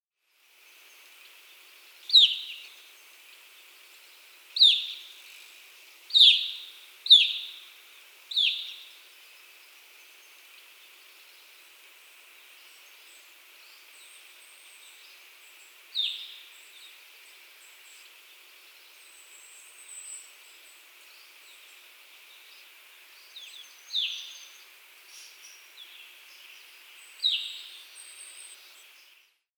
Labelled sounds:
Evening Grosbeak (Hesperiphona vespertina)
- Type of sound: call
- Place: Libby Dam area, Libby, Montana, United States
- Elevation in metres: 1000
- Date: 2011-06-03 08:52